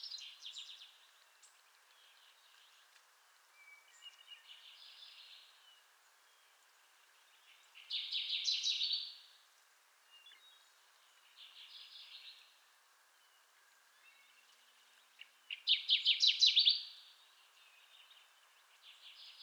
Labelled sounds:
Kirtland's Warbler (Setophaga kirtlandii)
- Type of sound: song